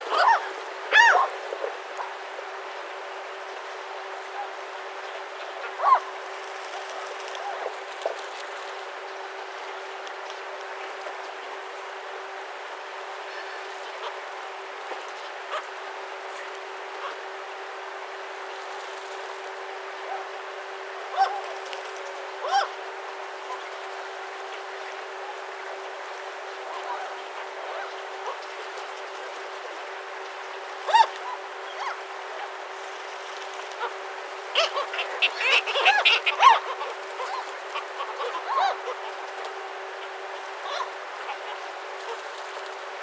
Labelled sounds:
White-eyed Gull (Ichthyaetus leucophthalmus)
- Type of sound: call
- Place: Wadi El Gemal National Park, Red Sea Governate, Egypt
- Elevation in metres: 10
- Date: 2013-07-29 8:14
- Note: group of birds calling from a hotel pool